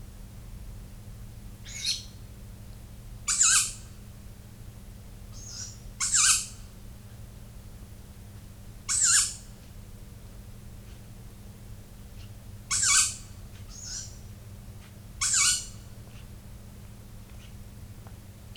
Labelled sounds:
Tawny Owl (Strix aluco)
- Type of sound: begging call